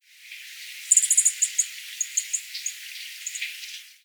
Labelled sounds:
Dark-eyed Junco (Junco hyemalis)
- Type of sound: call
- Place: Pinnacles National Park (near PAICINES), San Benito, California, United States
- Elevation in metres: 460
- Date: 2012-07-29 19:00